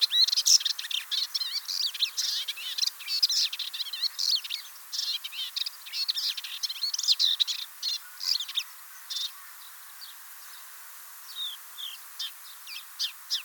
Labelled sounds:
Melodious Warbler (Hippolais polyglotta)